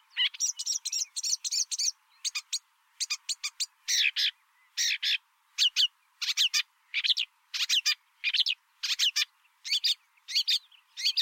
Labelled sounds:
Marsh Warbler (Acrocephalus palustris)
- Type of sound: song